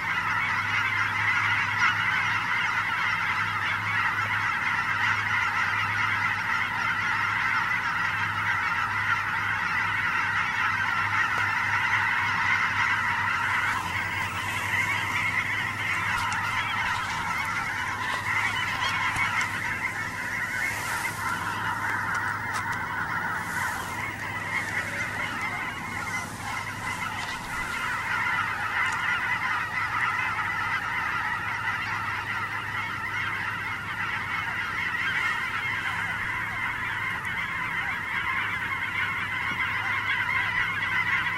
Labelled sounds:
Cackling Goose (Branta hutchinsii)